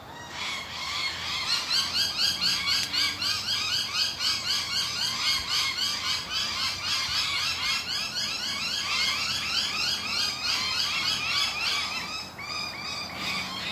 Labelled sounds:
Noisy Miner (Manorina melanocephala)
- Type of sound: alarm call
- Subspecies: melanocephala
- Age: adult
- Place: Aspley, Brisbane City, Queensland, Australia
- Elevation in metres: 30
- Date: 2020-05-17 13:52
- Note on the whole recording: mobbing calls from small flock, together with joint mobbing calls from small flock of Blue-faced Honeyeaters; same recording as XC560842